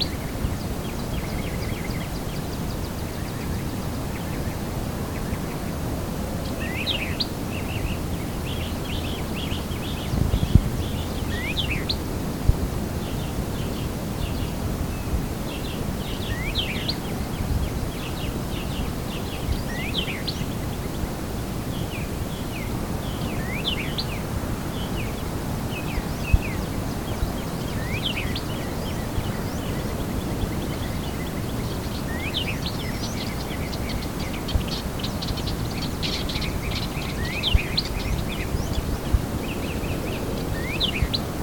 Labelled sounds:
White-eyed Vireo (Vireo griseus)
- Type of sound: song